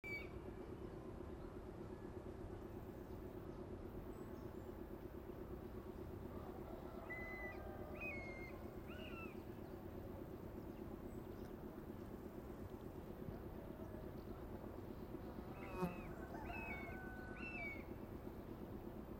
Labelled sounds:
Common Buzzard (Buteo buteo)
- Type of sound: flight call
- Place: Volovets', Volovets'kyi district, Zakarpats'ka oblast, Ukraine
- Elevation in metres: 600
- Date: 2018-08-15 13:30